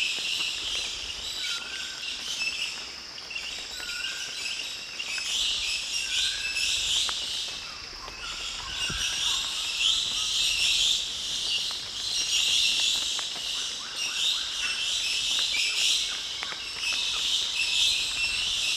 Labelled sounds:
Black Lory (Chalcopsitta atra)
- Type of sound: call